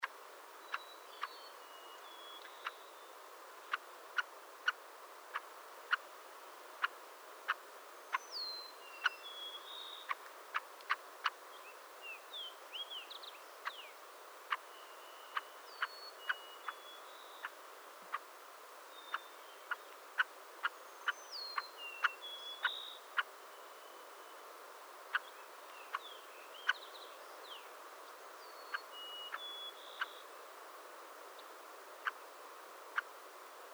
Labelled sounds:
White-tailed Ptarmigan (Lagopus leucura)
- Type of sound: call
- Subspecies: leucura
- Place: Morfee Mountain, near Mackenzie, British Columbia, Canada
- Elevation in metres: 1500
- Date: 2014-06-21 08:53
- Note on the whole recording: 3rd recording of this individual, all of which were in response to playback; soft clucks as the bird sat there wondering what was going on